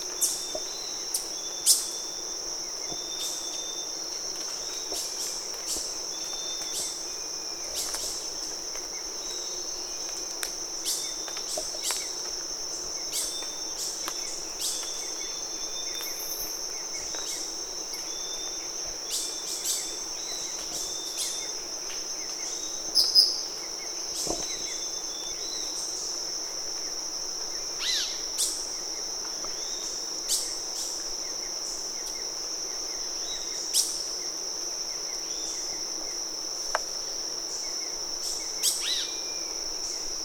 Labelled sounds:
Green-headed Tanager (Tangara seledon)
- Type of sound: call